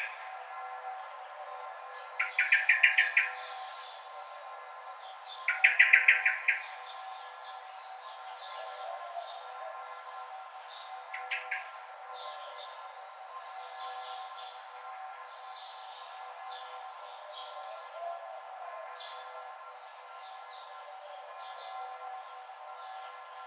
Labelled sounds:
Common Blackbird (Turdus merula)
- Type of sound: alarm call